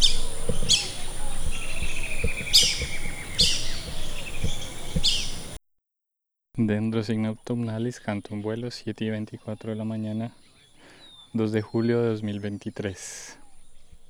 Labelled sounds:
Black-bellied Whistling Duck (Dendrocygna autumnalis)
- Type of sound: flight call
- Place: Respaldo Caimanera, Sucre, Colombia
- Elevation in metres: 0
- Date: 2023-08-02 07:20